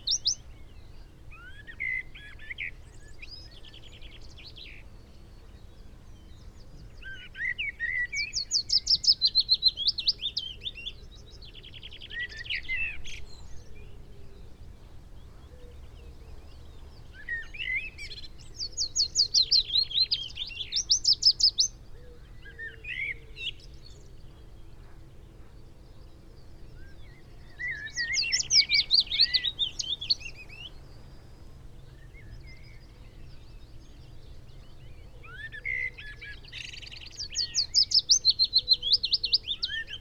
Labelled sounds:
Willow Warbler (Phylloscopus trochilus)
- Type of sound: song